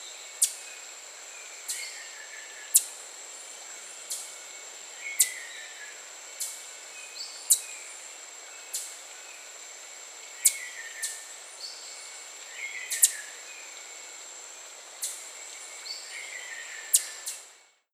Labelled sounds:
Swallow Tanager (Tersina viridis)
- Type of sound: call
- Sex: male
- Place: Rio Claro reserve, San Francisco, Antioquia, Colombia
- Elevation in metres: 320
- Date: 2018-07-11 11:30
- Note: immature male